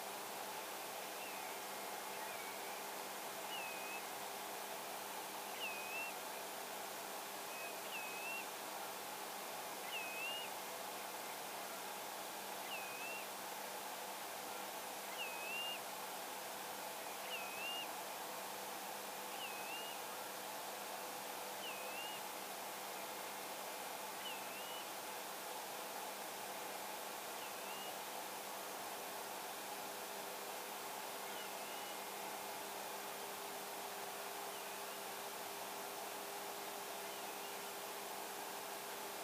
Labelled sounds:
Grey Plover (Pluvialis squatarola)
- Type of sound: flight call, nocturnal flight call
- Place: Rochefort, Charente-Maritime, Nouvelle-Aquitaine, France
- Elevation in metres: 10
- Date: 2022-04-26 01:00